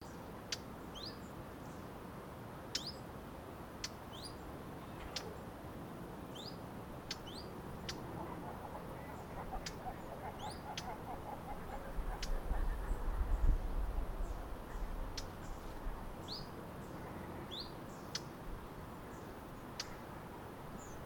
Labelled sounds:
Eurasian Blackcap (Sylvia atricapilla)
- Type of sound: alarm call, call
- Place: Great Britain (near Ashton Keynes), Wiltshire, England, United Kingdom
- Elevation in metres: 80
- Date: 2020-09-09 17:30
- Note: Recorded on Olympus LS-12 handheld